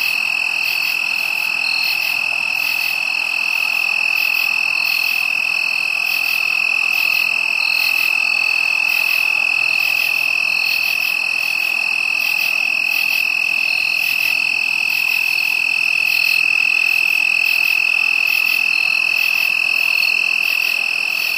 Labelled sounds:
Broad-winged Tree Cricket (Oecanthus latipennis)
- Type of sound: calling song